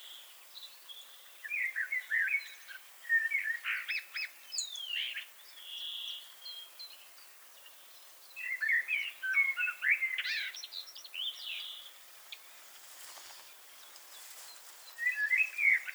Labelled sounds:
Common Blackbird (Turdus merula)
- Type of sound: song